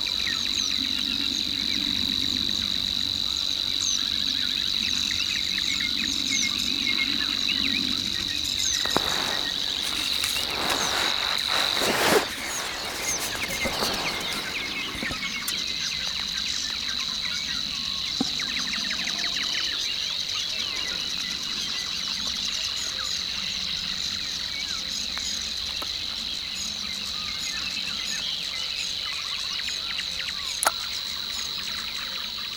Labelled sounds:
Savi's Warbler (Locustella luscinioides)
- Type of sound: song